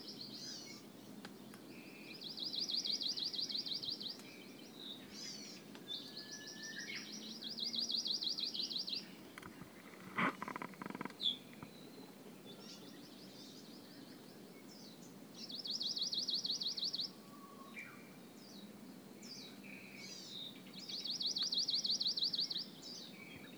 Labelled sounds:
Oahu Amakihi (Chlorodrepanis flava)
- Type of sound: song